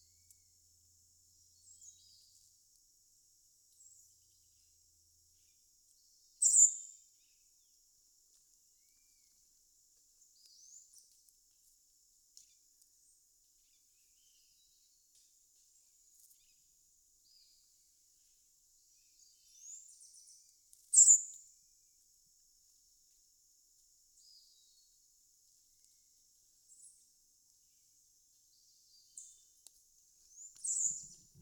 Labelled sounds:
Golden-browed Warbler (Basileuterus belli)
- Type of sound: call